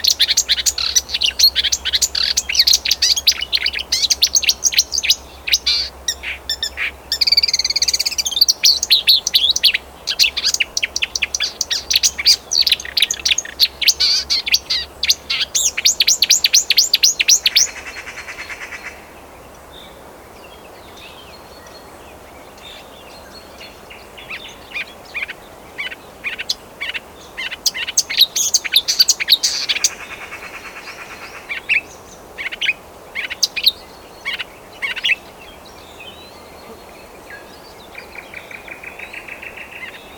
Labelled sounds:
Marsh Warbler (Acrocephalus palustris)
- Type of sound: song